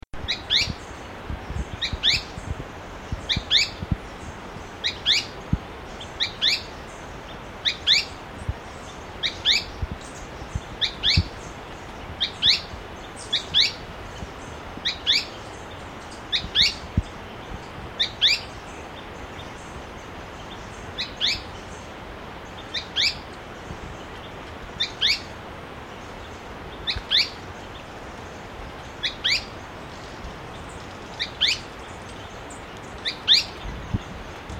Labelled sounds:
Azara's Spinetail (Synallaxis azarae)
- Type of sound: call
- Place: Tandayapa Bird Lodge, Tandayapa Valley, Pichincha, Ecuador
- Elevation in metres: 1700
- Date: 2007-06-30 14:00